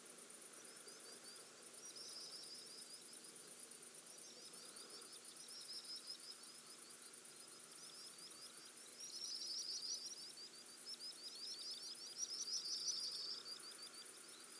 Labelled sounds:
Common Sandpiper (Actitis hypoleucos)
- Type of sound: flight call
- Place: Jauche, Brabant Wallon, Wallonie, Belgium
- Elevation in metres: 100
- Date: 2022-08-02 00:42